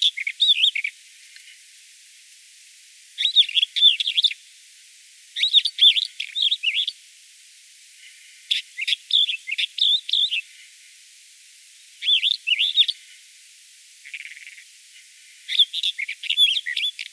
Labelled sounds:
Black Wheatear (Oenanthe leucura)
- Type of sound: song